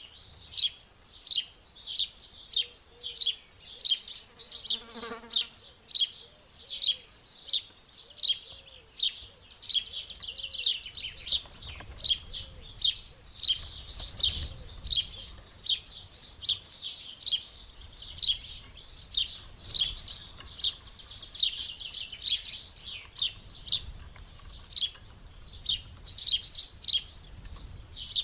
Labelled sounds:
House Sparrow (Passer domesticus)